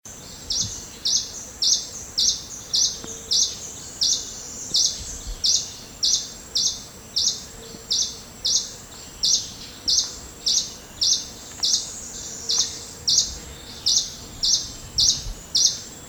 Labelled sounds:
Long-billed Hermit (Phaethornis longirostris)
- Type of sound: song
- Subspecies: baroni
- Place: Manabí: Reserva Lalo Loor, stream, Ecuador
- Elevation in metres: 75
- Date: 2023-10-24 08:59
- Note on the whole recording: Dry forest. Same lek as previous recordings. 2 cuts